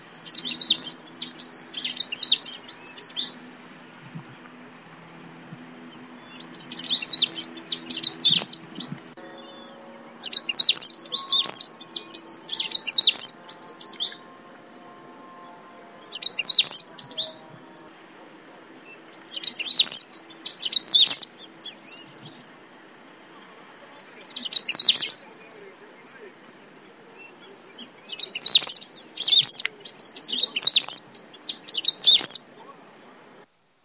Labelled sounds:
Pampa Finch (Embernagra platensis)
- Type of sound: song
- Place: Laguna del Diario, Maldonado, Uruguay
- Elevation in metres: 5
- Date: 2012-02-29